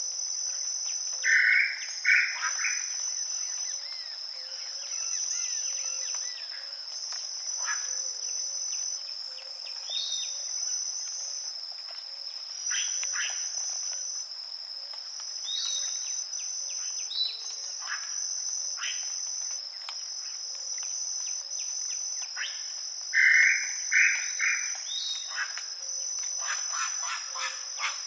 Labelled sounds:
Tataupa Tinamou (Crypturellus tataupa)
- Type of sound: song